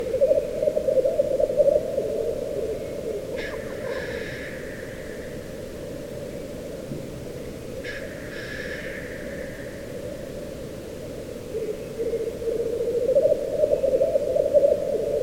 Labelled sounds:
Black Grouse (Lyrurus tetrix)
- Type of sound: song
- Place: Erik-Hanstjärn NR, Dalarna, Sweden
- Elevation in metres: 260
- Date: 2020-03-22 06:13
- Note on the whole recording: SNR 32dB(ISO/ITU)